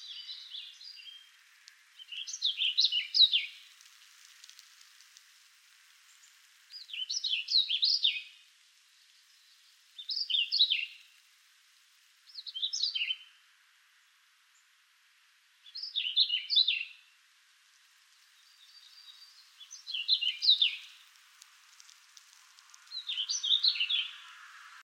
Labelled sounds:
Warbling Vireo (Vireo gilvus)
- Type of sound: song